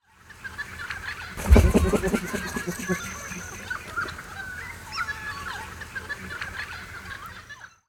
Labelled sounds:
Yellow-billed Spoonbill (Platalea flavipes)
- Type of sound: wing noise
- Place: Gilgai Wetland, Pilliga, New South Wales, Australia
- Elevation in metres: 220
- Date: 2020-06-27 16:30
- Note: Distinctive loud wing noise from a bird taking flight